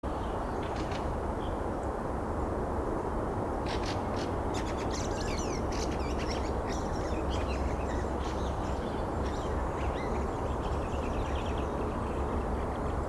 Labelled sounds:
Fieldfare (Turdus pilaris)
- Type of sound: alarm call, call, song
- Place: Cheboksary, gorod Cheboksary, Республика Чувашская - Чувашия, Russian Federation
- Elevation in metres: 190
- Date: 2015-04-16 10:30